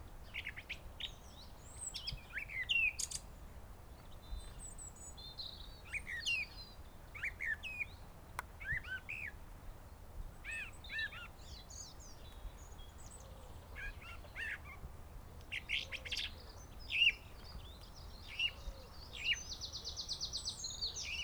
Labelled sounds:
Eurasian Blackcap (Sylvia atricapilla)
- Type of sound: song